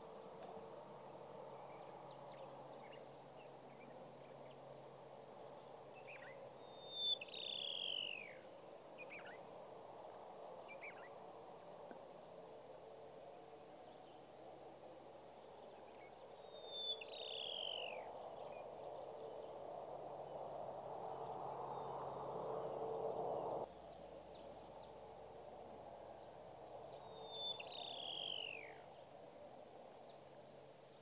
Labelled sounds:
African Rock Pipit (Anthus crenatus)
- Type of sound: song